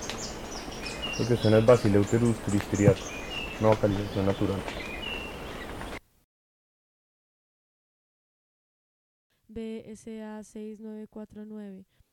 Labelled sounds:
Three-striped Warbler (Basileuterus tristriatus)